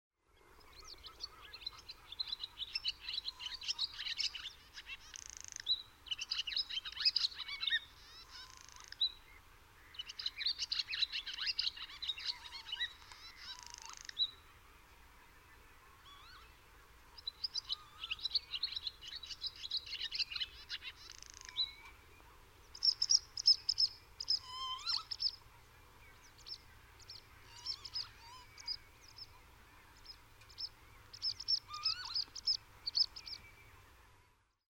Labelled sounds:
Barn Swallow (Hirundo rustica)
- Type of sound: song
- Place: Saeftinghe, Zeeland, Netherlands
- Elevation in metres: 0
- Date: 2021-05-01 07:30
- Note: Perched on a fence